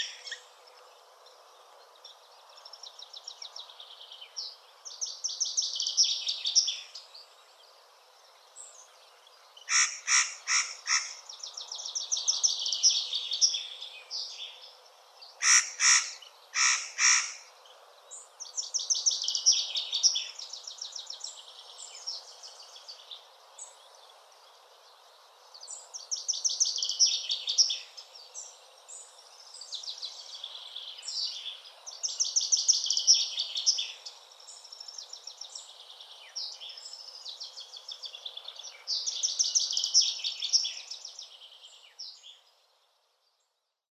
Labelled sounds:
Spotted Nutcracker (Nucifraga caryocatactes)